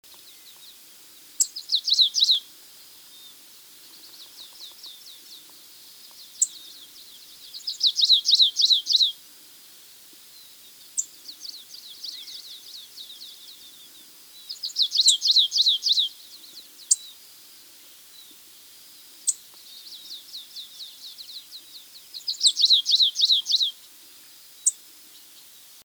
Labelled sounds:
Stripe-tailed Yellow Finch (Sicalis citrina)
- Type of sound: song
- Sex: male
- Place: Serra da Canastra, Minas Gerais, Brazil
- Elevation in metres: 1500
- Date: 2002-10-29 17:43
- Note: Upper park - savanna (cerrado campo limpo)